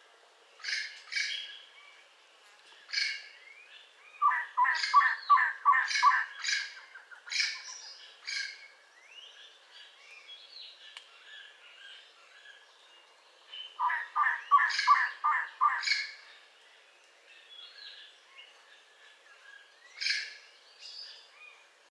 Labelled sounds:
Elegant Trogon (Trogon elegans)
- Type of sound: song